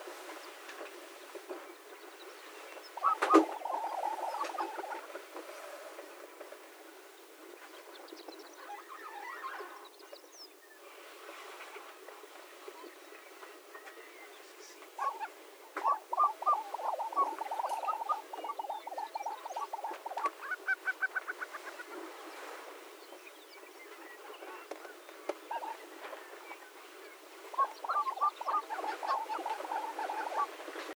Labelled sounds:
Lesser Prairie Chicken (Tympanuchus pallidicinctus)